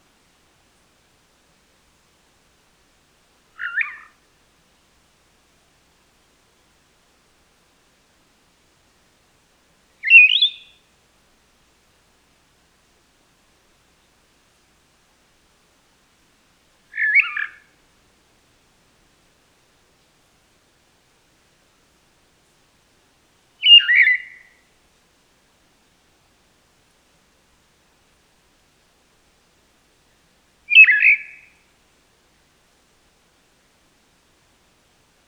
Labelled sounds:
Amami Thrush (Zoothera major)
- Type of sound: song